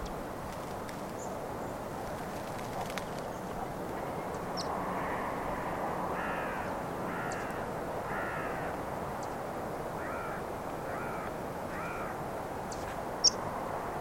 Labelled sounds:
Zitting Cisticola (Cisticola juncidis)
- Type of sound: call